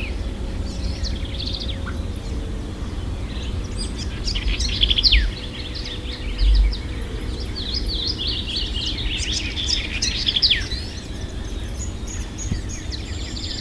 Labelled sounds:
Southern Yellowthroat (Geothlypis velata)
- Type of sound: song